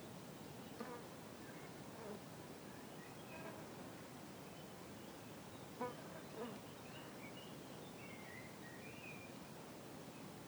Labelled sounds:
Eurasian Blackcap (Sylvia atricapilla)